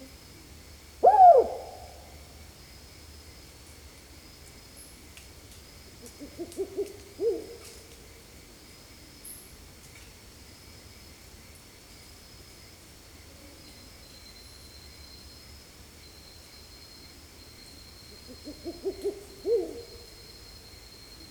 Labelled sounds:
Black-banded Owl (Strix huhula)